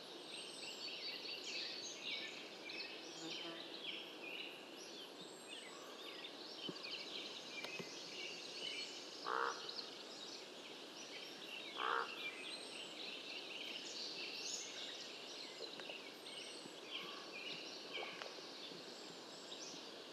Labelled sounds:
Northern Raven (Corvus corax)
- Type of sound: call